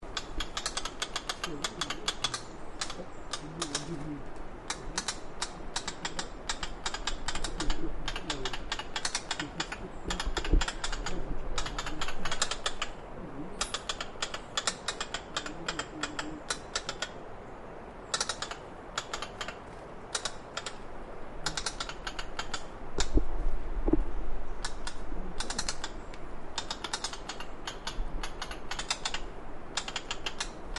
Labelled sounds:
Toucan Barbet (Semnornis ramphastinus)
- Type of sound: call
- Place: Gralarias Reserve at Northwest Ecuador, Ecuador
- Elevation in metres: 1750
- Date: 2011-04-17 08:54
- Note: Pair of birds attending feeder at the Angel Paz reserve. Some human chatter and stream noise